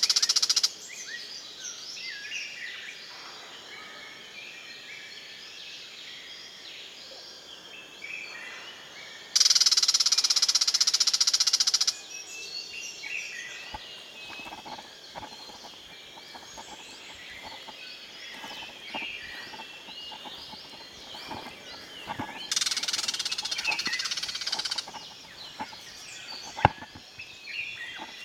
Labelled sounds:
Mackinnon's Shrike (Lanius mackinnoni)
- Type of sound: alarm call